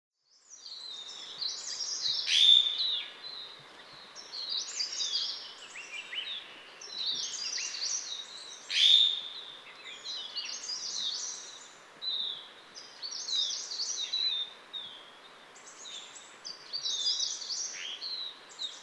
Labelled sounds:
Slaty-headed Parakeet (Psittacula himalayana)
- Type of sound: Call
- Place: Mohan area, Corbett NP buffer zone, Uttarakhand, India
- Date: 2019-04-09 11:00